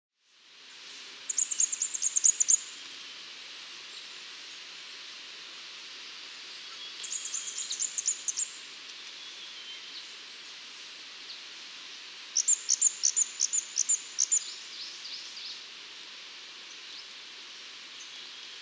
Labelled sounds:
Fire-breasted Flowerpecker (Dicaeum ignipectus)
- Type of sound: song
- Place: Chopta, Kedarnath NP, Uttarakhand, India
- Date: 2019-04-18 10:30